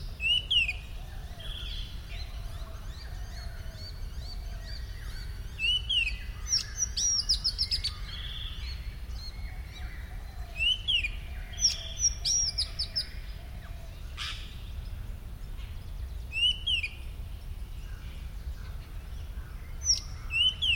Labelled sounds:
Oriental Magpie-Robin (Copsychus saularis)
- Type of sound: song